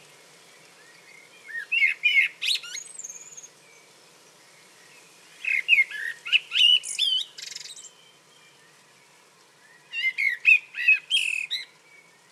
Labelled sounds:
Common Blackbird (Turdus merula)
- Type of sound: song